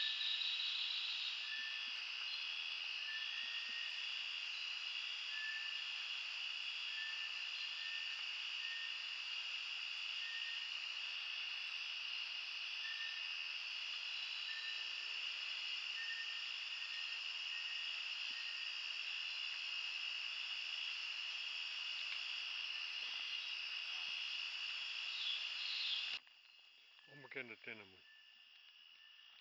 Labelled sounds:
Variegated Tinamou (Crypturellus variegatus)